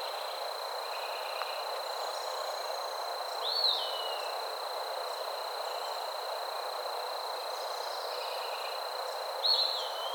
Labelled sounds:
Eastern Wood Pewee (Contopus virens)
- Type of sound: song